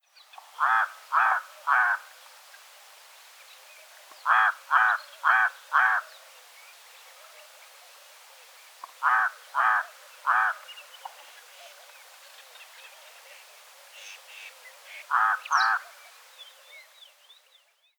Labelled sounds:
Pied Crow (Corvus albus)
- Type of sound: call
- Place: Klerksdorp, Southern DC, North West, South Africa
- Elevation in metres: 1400
- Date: 2019-05-10 07:30
- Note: Calling while flying up and down road foraging